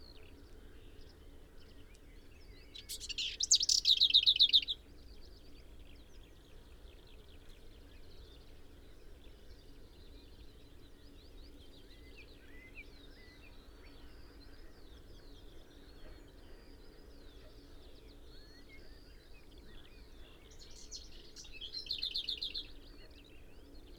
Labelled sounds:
Lesser Whitethroat (Curruca curruca)
- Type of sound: song
- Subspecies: curruca
- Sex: male
- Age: adult
- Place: Ryedale District (near Helperthorpe), North Yorkshire, England, United Kingdom
- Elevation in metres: 80
- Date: 2020-05-02 06:37